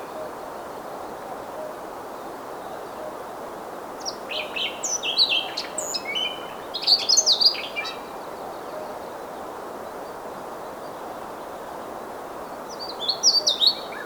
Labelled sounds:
Siberian Rubythroat (Calliope calliope)